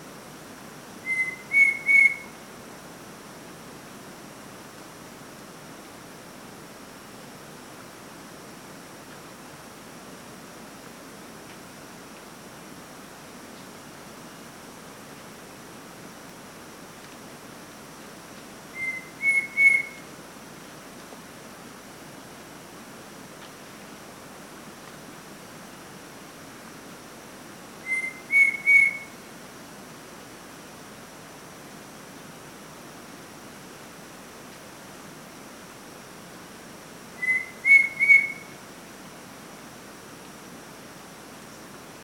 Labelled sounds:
White-bellied Antpitta (Grallaria hypoleuca)
- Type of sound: song